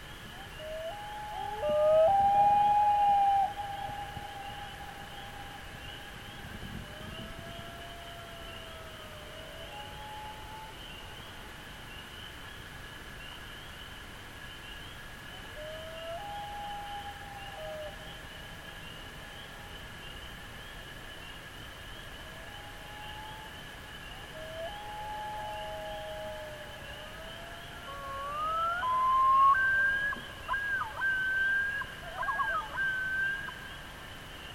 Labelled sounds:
Common Loon (Gavia immer)
- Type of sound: call